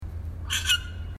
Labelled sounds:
Red Wattlebird (Anthochaera carunculata)
- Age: adult
- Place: South Beach, South Fremantle, Western Australia, Australia
- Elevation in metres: 0
- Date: 2019-12-18 05:19
- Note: Bird in a tall bush